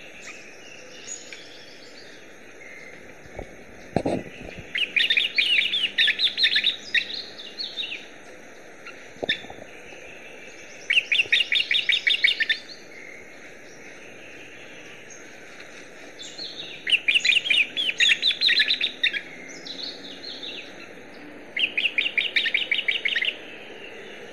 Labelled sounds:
Dusky Antbird (Cercomacroides tyrannina)
- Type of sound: call